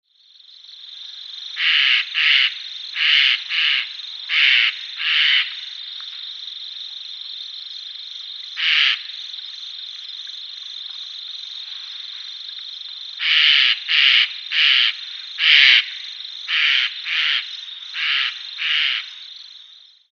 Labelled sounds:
Eurasian Jay (Garrulus glandarius)
- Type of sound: call
- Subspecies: leucotis
- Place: Kalaw, Myanmar
- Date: 2006-12-24